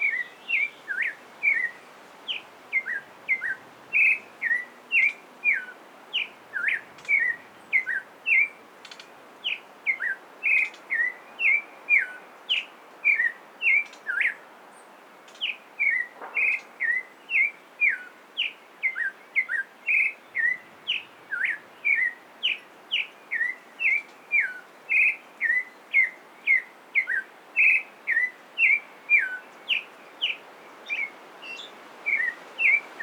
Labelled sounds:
Clay-colored Thrush (Turdus grayi)
- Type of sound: song